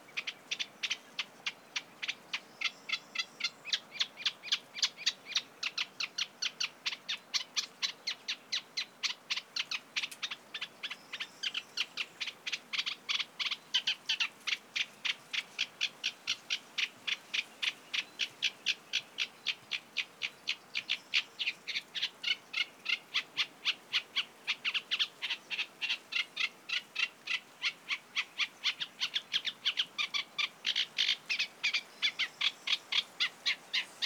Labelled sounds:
Eurasian Reed Warbler (Acrocephalus scirpaceus)
- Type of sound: song